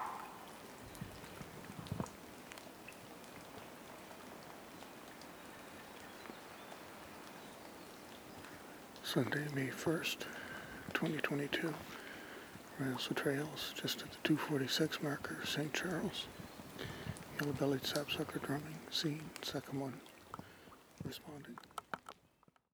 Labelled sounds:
Yellow-bellied Sapsucker (Sphyrapicus varius)
- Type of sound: drumming